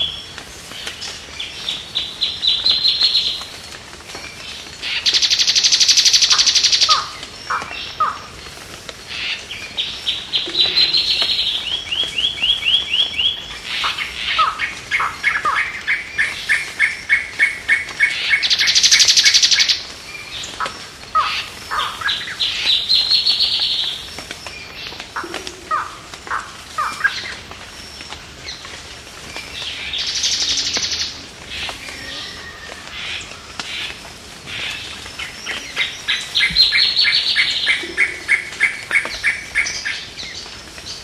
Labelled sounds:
Manu Antbird (Cercomacra manu)
- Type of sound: song